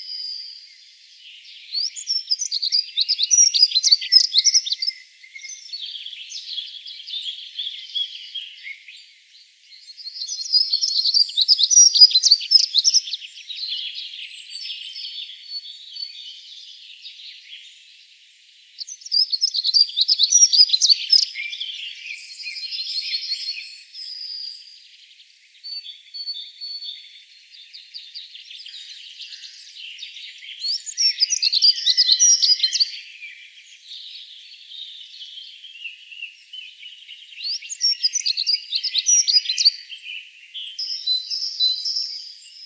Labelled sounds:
Dunnock (Prunella modularis)
- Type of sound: song